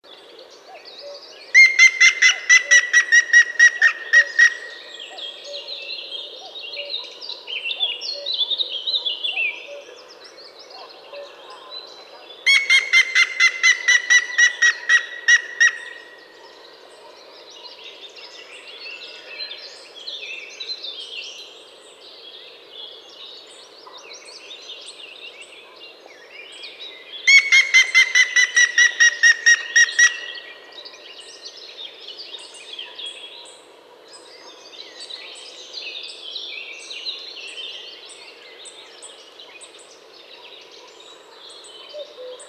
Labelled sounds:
Grey-headed Woodpecker (Picus canus)
- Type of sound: song
- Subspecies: canus
- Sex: male
- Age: adult
- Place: Nowa Dęba, tarnobrzeski, Podkarpackie, Poland
- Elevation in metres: 180
- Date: 2022-05-07 19:00